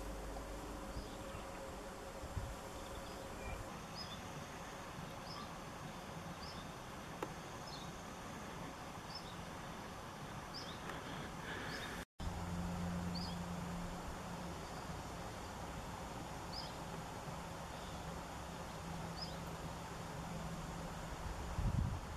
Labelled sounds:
Common Chiffchaff (Phylloscopus collybita)
- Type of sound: call